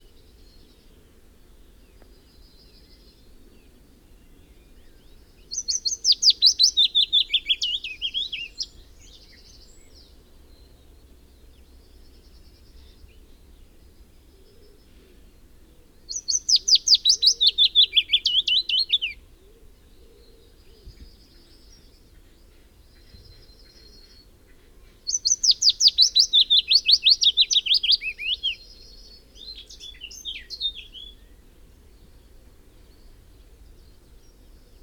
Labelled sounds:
Willow Warbler (Phylloscopus trochilus)
- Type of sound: song
- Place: Ryedale District (near West Lutton), North Yorkshire, England, United Kingdom
- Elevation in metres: 100
- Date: 2017-05-26 06:26